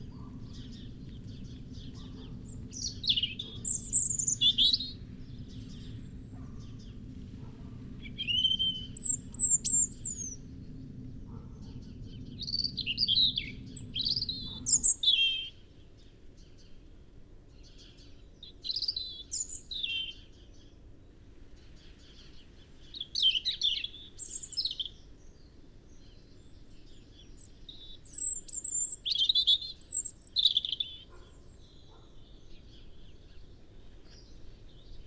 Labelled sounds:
European Robin (Erithacus rubecula)
- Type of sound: song